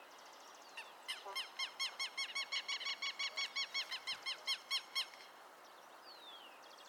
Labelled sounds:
Southern Lapwing (Vanellus chilensis)
- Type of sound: call
- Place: Cundinamarca, Bogotá D.C., Parque La Florida, Colombia
- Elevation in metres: 2500
- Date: 2016-05-04 08:00